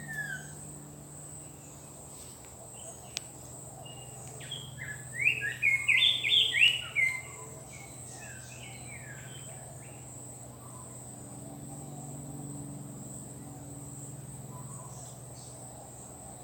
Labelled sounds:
Grey Whistler (Pachycephala simplex)
- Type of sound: song